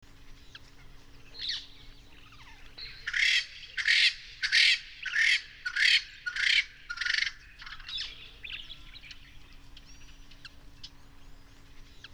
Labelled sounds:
Double-spurred Spurfowl (Pternistis bicalcaratus)
- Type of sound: song
- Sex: male
- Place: Foundiougne, Fatick, Senegal
- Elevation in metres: 0
- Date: 2007-02-03 07:00